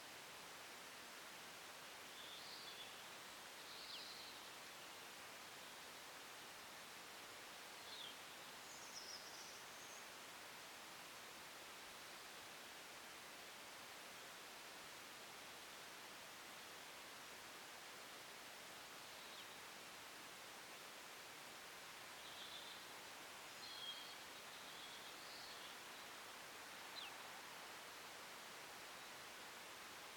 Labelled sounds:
Snow Bunting (Plectrophenax nivalis)
- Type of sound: nocturnal flight call
- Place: Great Britain (near Wallington), Greater London, England, United Kingdom
- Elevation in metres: 80
- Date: 2020-11-28 04:06
- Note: NFC of Snow Bunting, two calls at 0.03 and 0.28. Slightly modified using HP Filter, recorded using Tascam DR-05x recorder and Depusheng shotgun mic from South London, suburban garden. Recorded during light North-Westerlies, a very unexpected surprise!